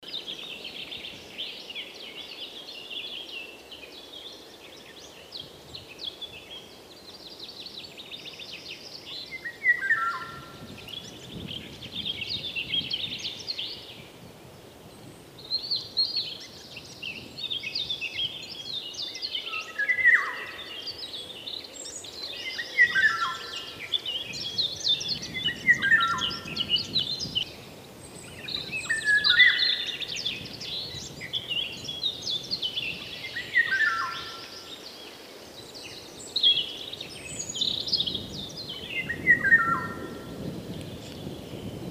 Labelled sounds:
Eurasian Golden Oriole (Oriolus oriolus)
- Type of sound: song
- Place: Kampina, Boxtel, Netherlands
- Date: 2010-05-15 11:32